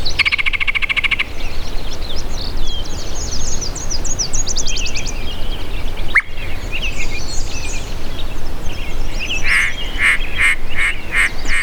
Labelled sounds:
Yellow-breasted Chat (Icteria virens)